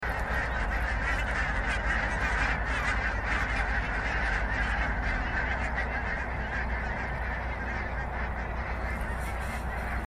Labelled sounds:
Barnacle Goose (Branta leucopsis)
- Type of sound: call
- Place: Bedford (near Renhold), Bedford, England, United Kingdom
- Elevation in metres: 20
- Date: 2010-02-20 13:30